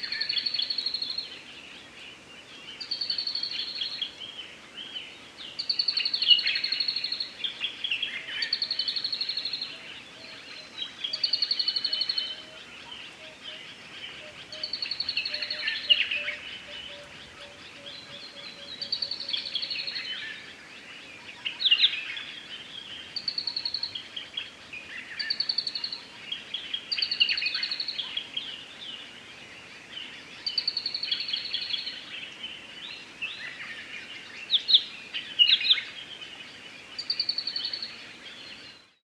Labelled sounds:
Bar-throated Apalis (Apalis thoracica)
- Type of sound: song